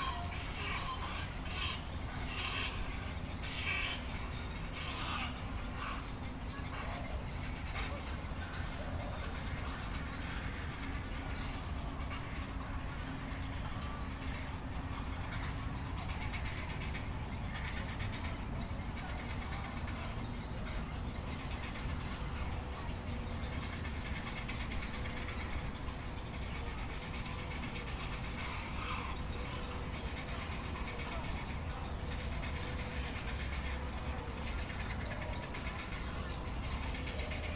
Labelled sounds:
Grey Heron (Ardea cinerea)